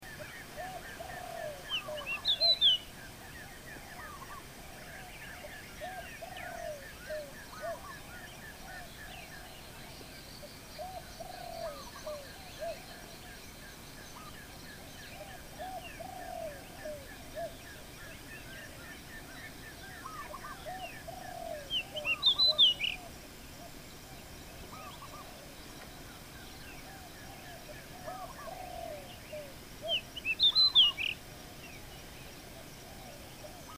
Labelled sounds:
Pied Bush Chat (Saxicola caprata)
- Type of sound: song
- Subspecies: burmanicus
- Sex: male
- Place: Sorng Rokavorn Community Forest, Oddar Meanchey Province, Cambodia
- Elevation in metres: 60
- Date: 2010-11-27 06:10